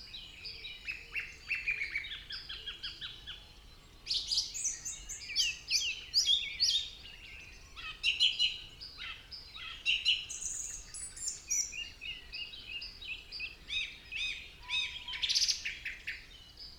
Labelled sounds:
Song Thrush (Turdus philomelos)
- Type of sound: song